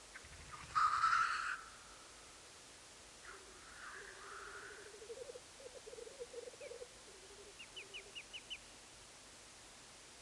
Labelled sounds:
Black Grouse (Lyrurus tetrix)
- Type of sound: song